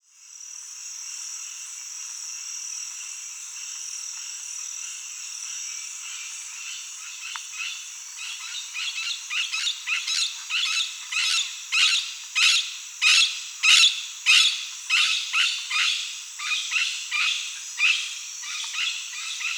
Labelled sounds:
Dusky Parrot (Pionus fuscus)
- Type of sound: flight call
- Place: Ramal Pau de Rosa, Manaus, Amazonas, Brazil
- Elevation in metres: 90
- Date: 2020-02-29 07:30